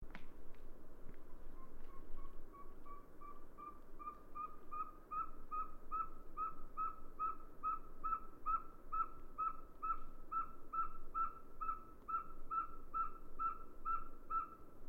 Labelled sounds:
Northern Saw-whet Owl (Aegolius acadicus)
- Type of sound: Song
- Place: Hurricane Ridge Road, Olympic National Park, Clallam County, Washington, United States
- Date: 2009-10-21